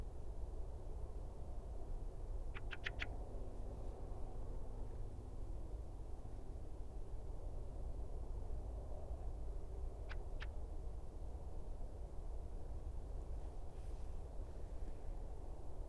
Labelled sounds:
Fieldfare (Turdus pilaris)
- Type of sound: alarm call, call
- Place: Ryedale District (near West Heslerton), North Yorkshire, England, United Kingdom
- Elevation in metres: 170
- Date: 2016-01-18 08:27